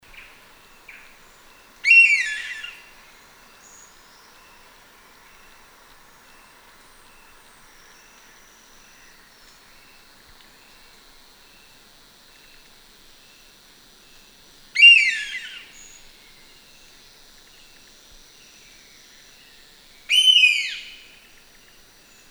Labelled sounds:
Grey-lined Hawk (Buteo nitidus)
- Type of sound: chamado
- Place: Sede do PARNA, Ubajara-CE, Ceará, Brazil
- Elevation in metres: 880
- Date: 2017-02-16 17:00
- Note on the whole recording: remarks:2 indivíduos vocalizam; habitat:Floresta úmida; recorder:Sony PCM-M10; microphone:Sennheiser ME-066; volume setting:6.; weather:Nublado